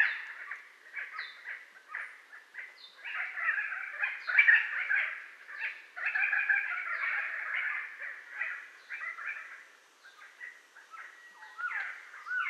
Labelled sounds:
Resplendent Quetzal (Pharomachrus mocinno)
- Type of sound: call